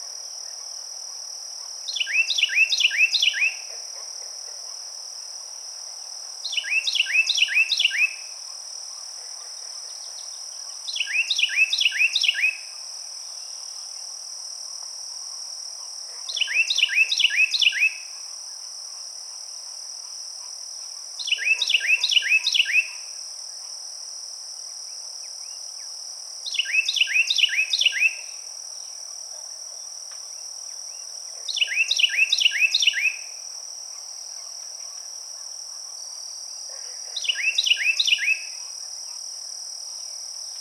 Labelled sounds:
Carolina Wren (Thryothorus ludovicianus)
- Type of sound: song